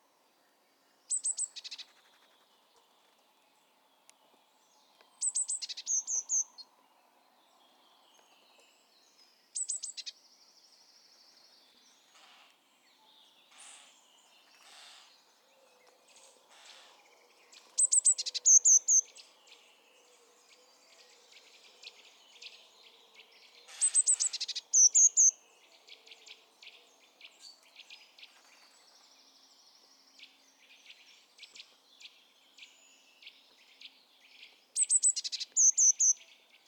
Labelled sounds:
Eurasian Blue Tit (Cyanistes caeruleus)
- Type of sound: song
- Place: Stora Holmsjön, Borlänge, Sweden
- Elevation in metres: 110
- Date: 2020-05-21 04:23
- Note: High in a tree at the edge of the forest